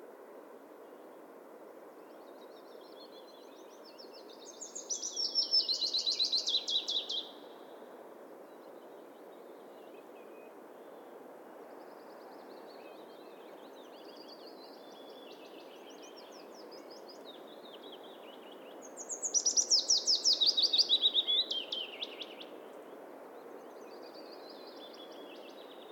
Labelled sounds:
Willow Warbler (Phylloscopus trochilus)
- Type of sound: song